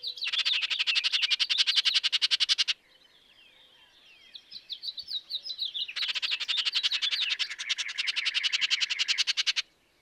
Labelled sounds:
Bullock's Oriole (Icterus bullockii)